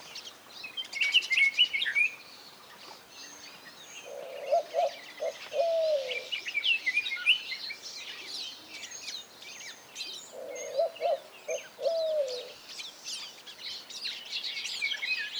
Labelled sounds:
Scott's Oriole (Icterus parisorum)
- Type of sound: song